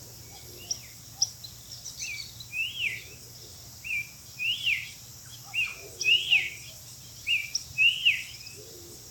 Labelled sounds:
Varied Triller (Lalage leucomela)
- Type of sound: song
- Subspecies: rufiventris
- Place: Muirhead, City of Darwin, Northern Territory, Australia
- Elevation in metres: 20
- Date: 2021-12-08 18:06